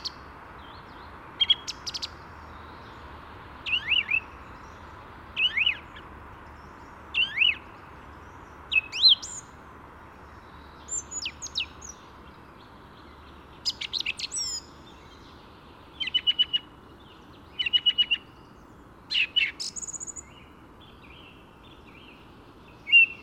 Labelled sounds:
Song Thrush (Turdus philomelos)
- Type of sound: song